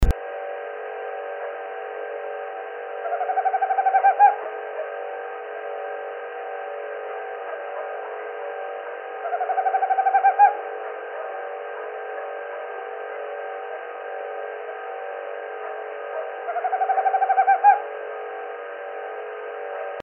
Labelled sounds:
Tropical Screech Owl (Megascops choliba)
- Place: Puerto Canoas, Iguazú, Misiones, Argentina
- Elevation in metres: 220
- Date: 2005-01-24 02:30